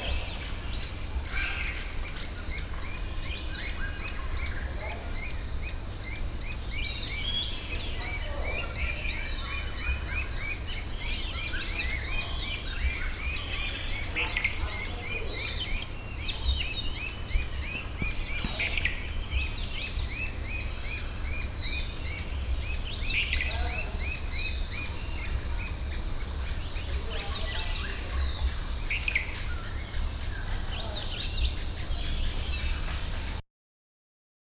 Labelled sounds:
Fulvous-breasted Woodpecker (Dendrocopos macei)
- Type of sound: song